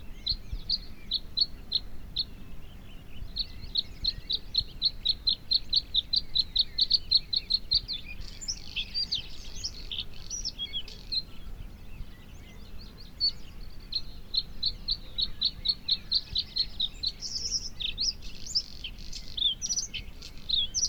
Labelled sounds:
Bluethroat (Luscinia svecica)
- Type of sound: song
- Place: Brandenburg (near Schwedt/Oder), Gryfino County, Brandenburg, Germany
- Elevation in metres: 0
- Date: 2017-04-01 06:30
- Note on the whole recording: There has been a short part cut off at 0:33 (ca. 1 sec.)